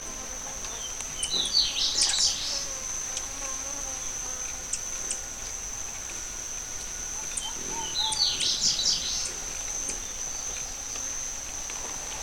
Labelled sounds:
Fiery-tailed Awlbill (Avocettula recurvirostris)
- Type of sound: call
- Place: Carajás, Aguas Claras area, Pará, Brazil
- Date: 2005-01-11 12:00
- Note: ID certainty 100%. (Archiv. tape 352 side A track 23 seq. B)